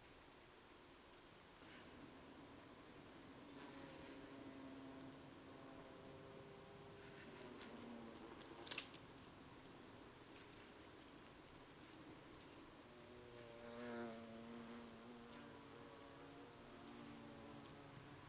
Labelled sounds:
Eurasian Pygmy Owl (Glaucidium passerinum)